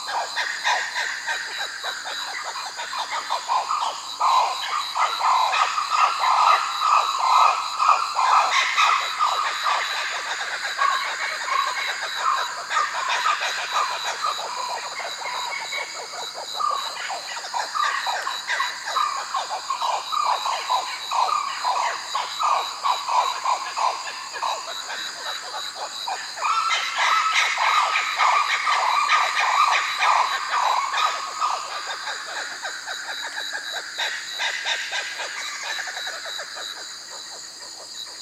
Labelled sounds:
Blue-winged Kookaburra (Dacelo leachii)
- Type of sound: song